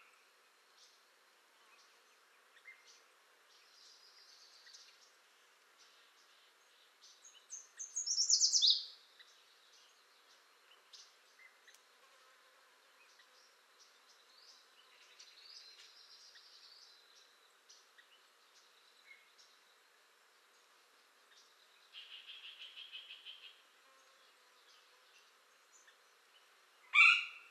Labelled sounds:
Gila Woodpecker (Melanerpes uropygialis)
- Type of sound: call